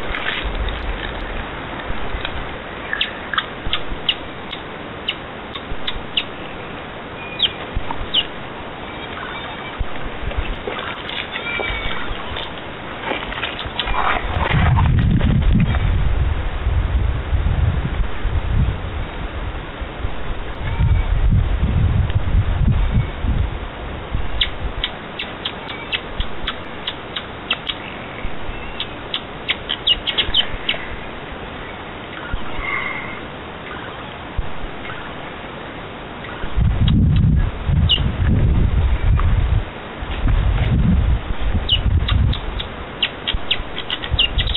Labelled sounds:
Buffy Hummingbird (Leucippus fallax)
- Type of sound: song